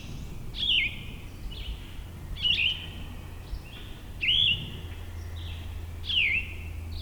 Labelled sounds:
Yellow-throated Vireo (Vireo flavifrons)
- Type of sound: song
- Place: Lawrence Woods SNP, United States
- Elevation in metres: 320
- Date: 2018-05-06 12:50
- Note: Natural vocalizations from the boardwalk